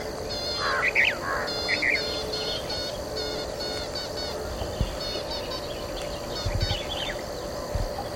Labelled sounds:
Ashy Prinia (Prinia socialis)
- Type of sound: call
- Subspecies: socialis
- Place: Kavadi Pat, Pune, Maharashtra, India
- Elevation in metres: 550
- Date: 2011-01-19 10:27